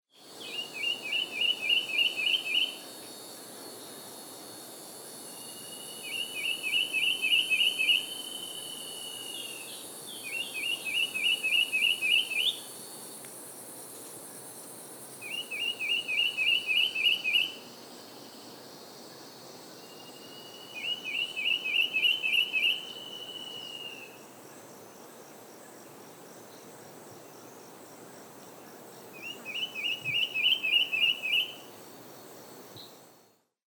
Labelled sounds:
Lemon-chested Greenlet (Hylophilus thoracicus)
- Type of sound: song
- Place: Fazenda Angelim, Ubatuba, SP, Brazil
- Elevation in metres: 30
- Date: 2010-12-28 09:00